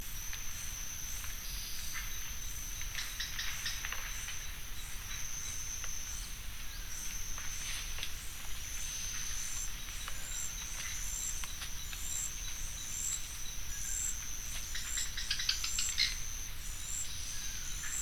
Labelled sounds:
Black-and-white Tody-Flycatcher (Poecilotriccus capitalis)